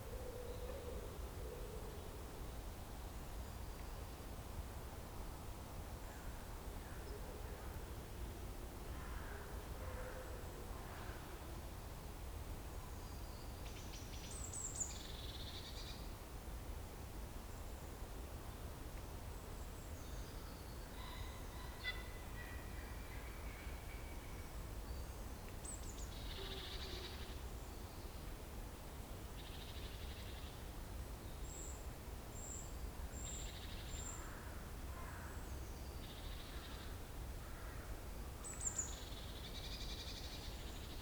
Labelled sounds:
European Green Woodpecker (Picus viridis)
- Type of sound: song